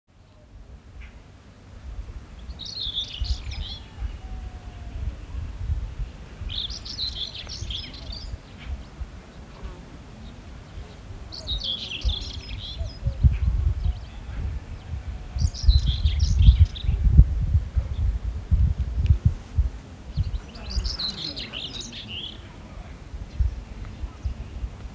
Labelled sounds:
Common Whitethroat (Curruca communis)
- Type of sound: song
- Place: Samarivka, Dnipro raion, Dnipropetrovsk Oblast, Ukraine
- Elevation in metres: 50
- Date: 2022-05-08 12:30